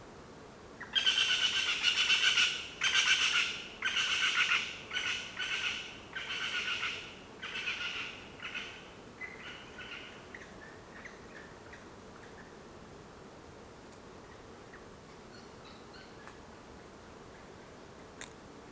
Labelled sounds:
Grey-headed Woodpecker (Picus canus)
- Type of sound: call
- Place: Šarkanica, Tisovec, Rimavská Sobota District, Banská Bystrica Region, Slovakia
- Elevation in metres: 700
- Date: 2015-07-17 03:00
- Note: no filtered, part of long accoustic monitoring, on the fly